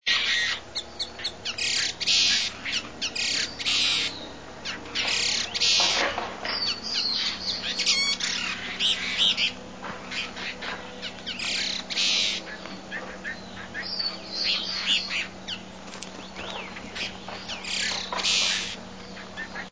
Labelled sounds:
Steere's Liocichla (Liocichla steerii)
- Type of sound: call
- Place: Taiwan
- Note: fight call